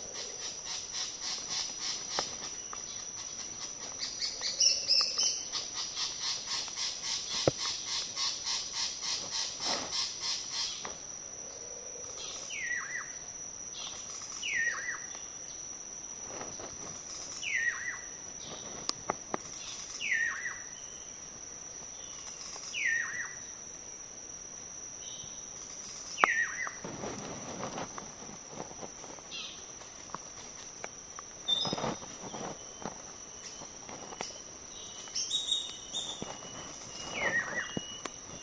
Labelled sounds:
Rennell Shrikebill (Clytorhynchus hamlini)